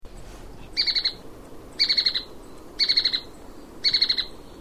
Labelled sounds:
Trilling Tapaculo (Scytalopus parvirostris)
- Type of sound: alarm call
- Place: Titi Amaya, near Inquisivi, La Paz, Bolivia
- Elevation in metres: 3250
- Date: 1993-11-19 6:30
- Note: First few notes are lacking. Probably a female